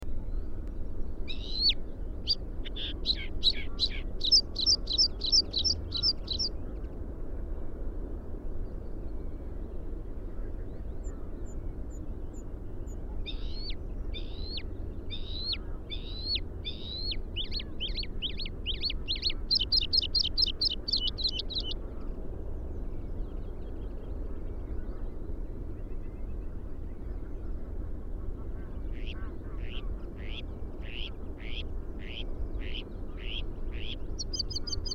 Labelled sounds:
Bluethroat (Luscinia svecica)
- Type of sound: singing male
- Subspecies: cyanecula
- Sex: male
- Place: Dune reserve near Castricum, Noord-Holland, Netherlands
- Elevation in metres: 0
- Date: 2009-04-16 07:24